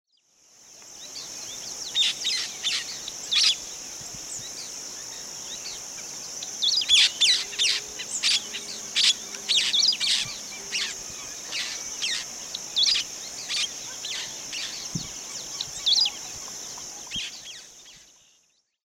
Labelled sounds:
Blue-headed Parrot (Pionus menstruus)
- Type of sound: flight call
- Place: Reserva Natural Cauquitá, Colombia
- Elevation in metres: 1100
- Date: 2023-07-20 08:00